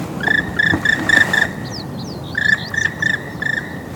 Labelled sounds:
Black Woodpecker (Dryocopus martius)
- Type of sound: flight call
- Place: Arrondissement Antwerpen (near Kalmthout), Antwerp, Flanders, Belgium
- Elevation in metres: 20
- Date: 2022-03-17 10:00